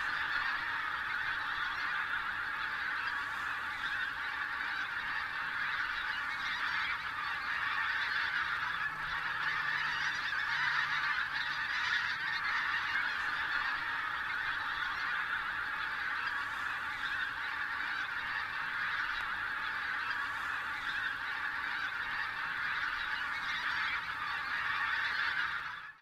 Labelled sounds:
Pink-footed Goose (Anser brachyrhynchus)
- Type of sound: flight call